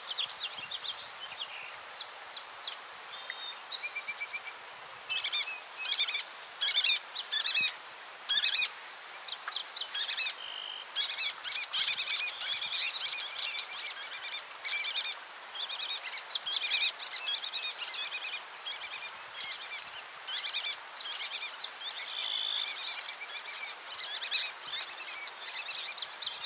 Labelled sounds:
Least Tern (Sternula antillarum)